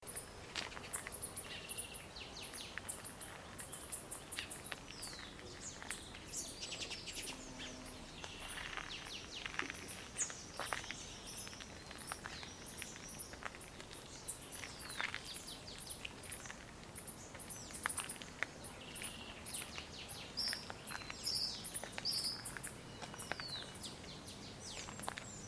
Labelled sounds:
Blue-necked Tanager (Stilpnia cyanicollis)
- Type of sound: song
- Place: Guatapé, Antioquia, Colombia
- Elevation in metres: 1900
- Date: 2014-01-06 07:21
- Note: Foraging